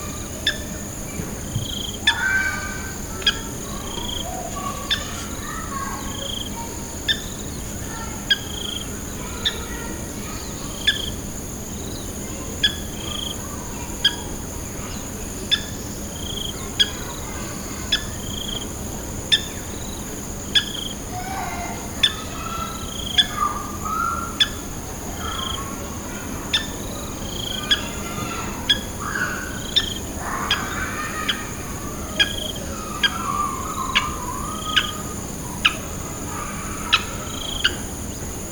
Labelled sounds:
White-breasted Waterhen (Amaurornis phoenicurus)
- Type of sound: call